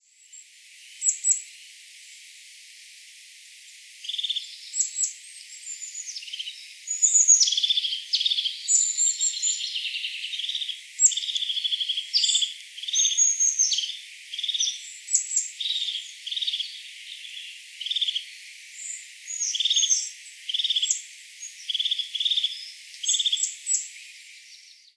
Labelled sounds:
European Crested Tit (Lophophanes cristatus)
- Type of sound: call, song
- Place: Germany Riesewohld, Dithmarschen, Schleswig-Holstein, Germany
- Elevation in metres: 50
- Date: 2008-03-18 10:43